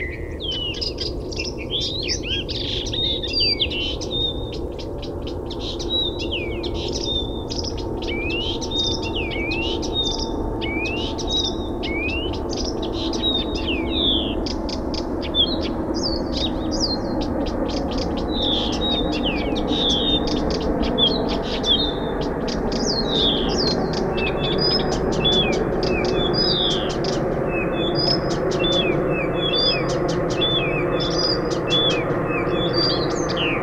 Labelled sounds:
Blyth's Reed Warbler (Acrocephalus dumetorum)